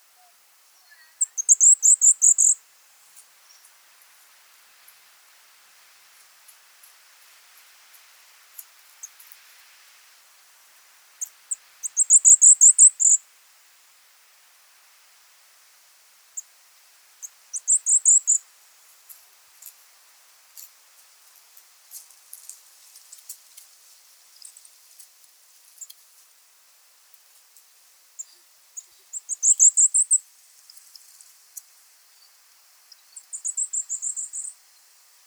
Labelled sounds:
Goldcrest (Regulus regulus)
- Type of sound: call